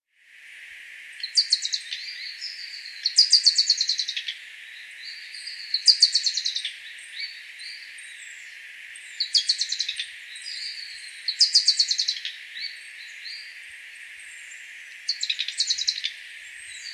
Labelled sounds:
Marcapata Spinetail (Cranioleuca marcapatae)
- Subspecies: marcapatae